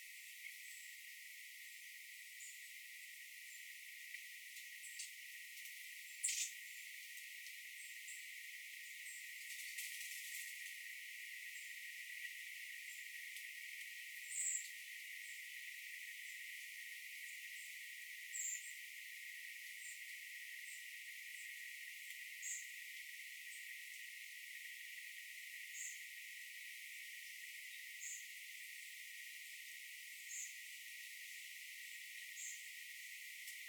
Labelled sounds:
Common Blackbird (Turdus merula)
- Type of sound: call